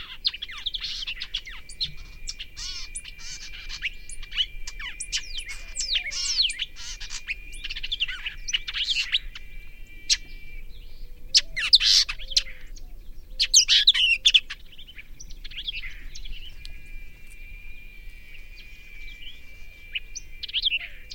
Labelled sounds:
White-eyed Vireo (Vireo griseus)
- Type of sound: song